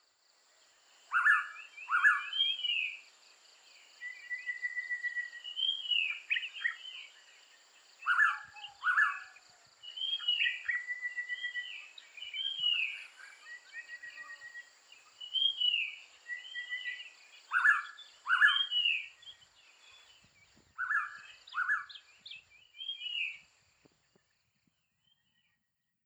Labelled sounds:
Blue-winged Pitta (Pitta moluccensis)
- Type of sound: song
- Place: Pha Ngern valley and viewpoint, Vang Vieng, Vientiane Province, Laos
- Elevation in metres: 500
- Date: 2020-05-24 06:15